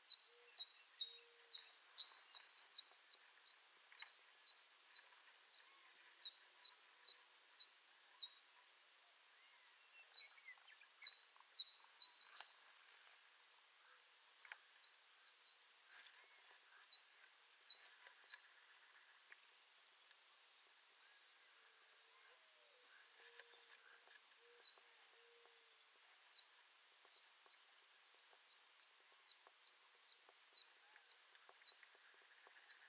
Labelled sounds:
Abert's Towhee (Melozone aberti)